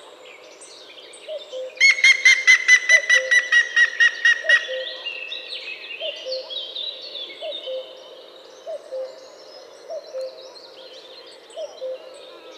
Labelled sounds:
Grey-headed Woodpecker (Picus canus)
- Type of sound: song